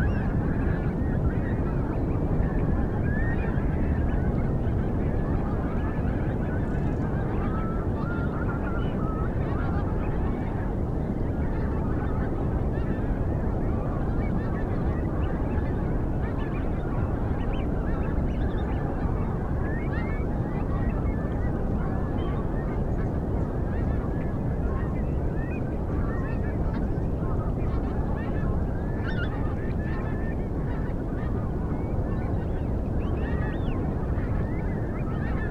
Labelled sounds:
Pink-footed Goose (Anser brachyrhynchus)